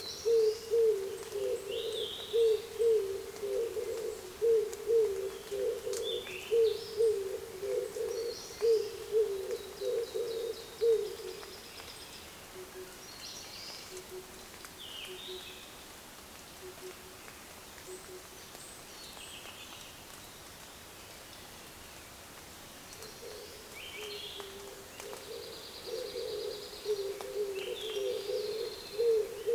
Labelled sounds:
Oriental Turtle Dove (Streptopelia orientalis)
- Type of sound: song